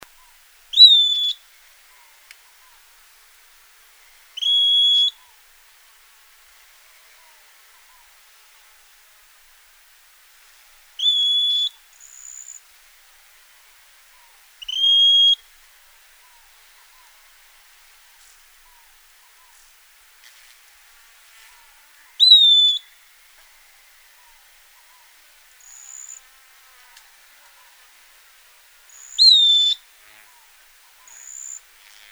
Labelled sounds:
Southern Beardless Tyrannulet (Camptostoma obsoletum)
- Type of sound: chamado
- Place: Área 4 - Consultoria Terracal, Guadalupe-PI, Piauí, Brazil
- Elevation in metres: 160
- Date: 2015-03-15 07:10